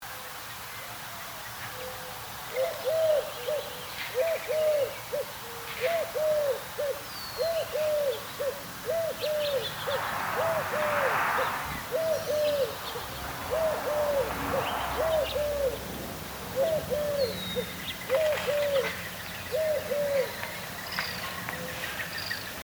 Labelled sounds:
Eurasian Collared Dove (Streptopelia decaocto)
- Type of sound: song
- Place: Nevada (near Sparks), Washoe County, Nevada, United States
- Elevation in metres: 1400
- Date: 2019-04-30 17:00
- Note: about 30ft away in suburban neighborhood